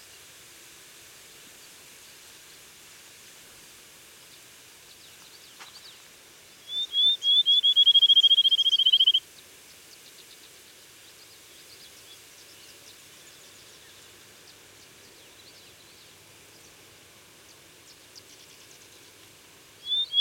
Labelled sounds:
Field Sparrow (Spizella pusilla)
- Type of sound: song